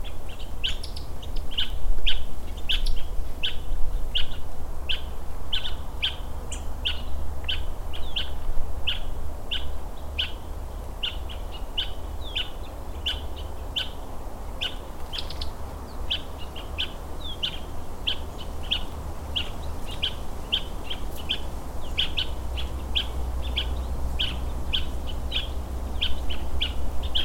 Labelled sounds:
Grey Silky-flycatcher (Ptiliogonys cinereus)
- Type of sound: call
- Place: Parque las maravillas, Topilejo, Mexico
- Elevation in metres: 2900
- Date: 2019-03-06 12:30